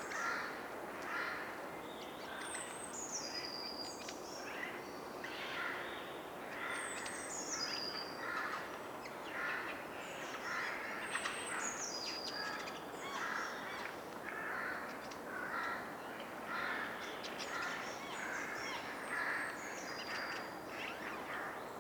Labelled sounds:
Eurasian Jay (Garrulus glandarius)